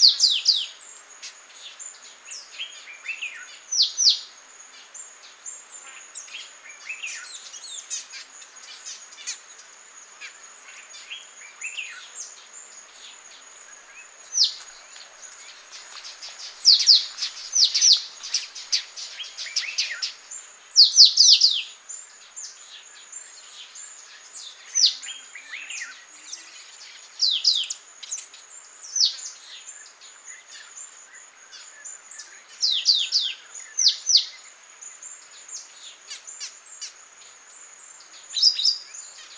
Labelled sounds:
African Pied Wagtail (Motacilla aguimp)
- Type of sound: call